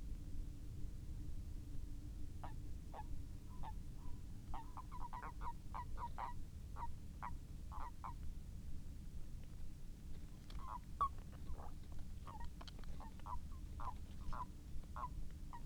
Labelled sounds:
Common Toad (Bufo bufo)
- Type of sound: advertisement call